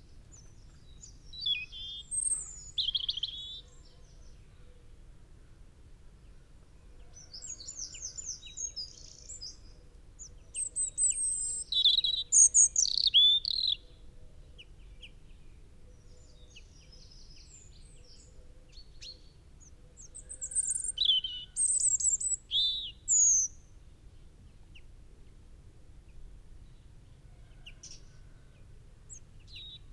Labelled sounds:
European Robin (Erithacus rubecula)
- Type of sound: song